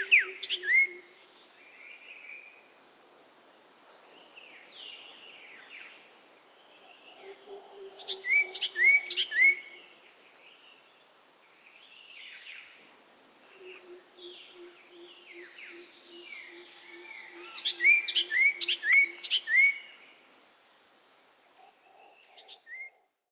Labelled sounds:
Common Iora (Aegithina tiphia)